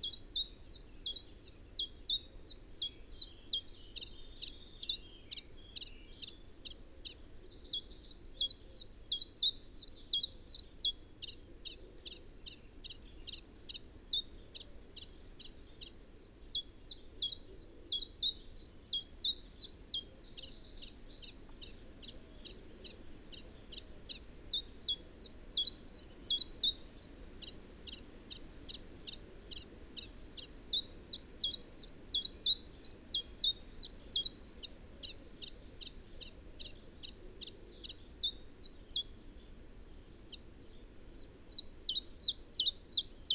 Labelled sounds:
Common Chiffchaff (Phylloscopus collybita)
- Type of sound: song